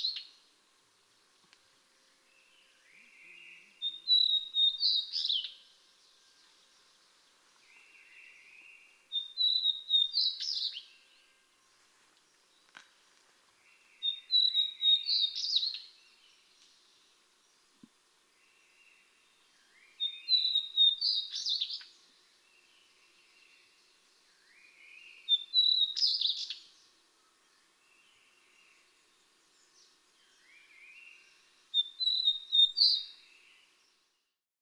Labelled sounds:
White-bellied Redstart (Luscinia phaenicuroides)
- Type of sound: song